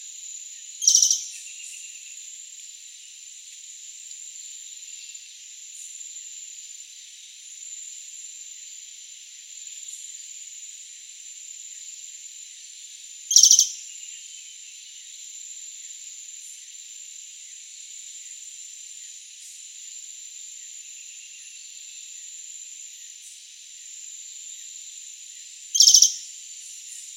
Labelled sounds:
Slaty-winged Foliage-gleaner (Philydor fuscipenne)
- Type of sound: call
- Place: San Francisco, Antioquia (Reserva Río Claro), Colombia
- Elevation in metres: 320
- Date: 2017-01-02 10:30